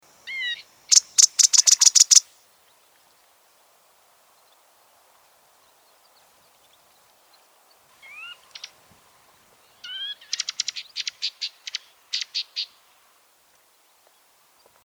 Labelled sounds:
Ethiopian Cisticola (Cisticola lugubris)
- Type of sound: song
- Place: Gaysay Valley, Bale Mnts, Ethiopia
- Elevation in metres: 3100
- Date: 2015-12-13